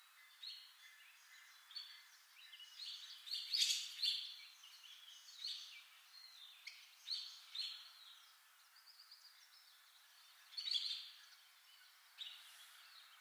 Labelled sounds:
Barn Swallow (Hirundo rustica)
- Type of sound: call
- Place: Lelystad, Lelystad, Flevoland, Netherlands
- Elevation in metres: 0
- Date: 2016-04-20 14:00
- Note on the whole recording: one out of three birds inside a birdhide, calling (nest present). That makes it sound so hollow